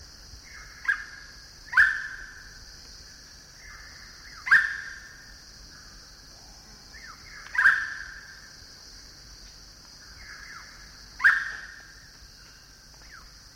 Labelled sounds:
Seram Friarbird (Philemon subcorniculatus)
- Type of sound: call
- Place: Seram; on the Trans-Seram Highway, Indonesia
- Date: 1998-03-13
- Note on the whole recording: Previously published on AVoCet as AV5409. Certainty: 100%. ID determined by: not specifically indicated; recordist normally sees birds recorded and indicates if any question; matches XC cuts. GPS: rough estimate from Google Earth. Habitat: in forest. narration sounds slow